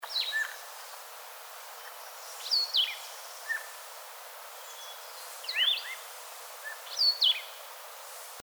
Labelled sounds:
Canada Jay (Perisoreus canadensis)
- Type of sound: call
- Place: Island Pond, Brighton, Essex, Vermont, United States
- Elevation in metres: 380
- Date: 1994-07-01
- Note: Vocalizations from a small group, including juveniles, in boreal conifer-dominated forest